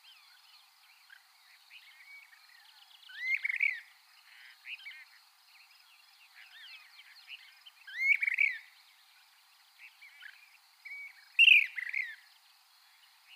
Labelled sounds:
Brown-crested Flycatcher (Myiarchus tyrannulus)
- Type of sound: dawn song